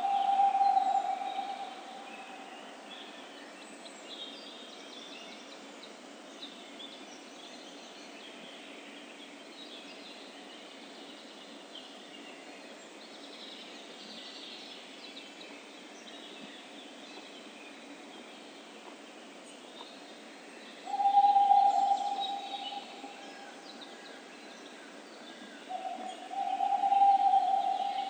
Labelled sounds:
Tawny Owl (Strix aluco)
- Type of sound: song